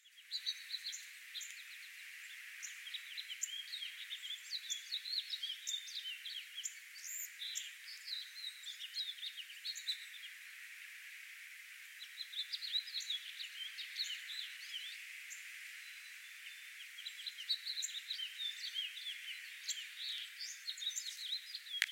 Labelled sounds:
House Finch (Haemorhous mexicanus)
- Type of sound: song
- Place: Peterborough, Peterborough County, Ontario, Canada
- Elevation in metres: 220
- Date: 2015-01-23 8:00
- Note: First time heard HOFI this year...after a year has passed I assume that I meant the first time I had heard House Finch singing that year. Clearly I have a recording of call notes from 2 days earlier